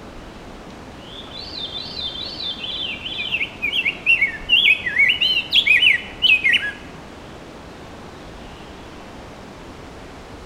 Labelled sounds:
Rose-breasted Grosbeak (Pheucticus ludovicianus)
- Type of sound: song